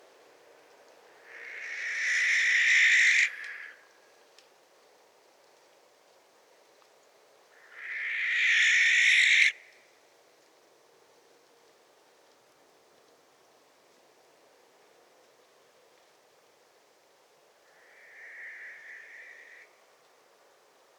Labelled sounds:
Western Barn Owl (Tyto alba)
- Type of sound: alarm call, flight call
- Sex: female, male
- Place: Villepreux, Yvelines, Île-de-France, France
- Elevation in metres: 80
- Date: 2020-04-01 02:30
- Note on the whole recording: Male and female defending nest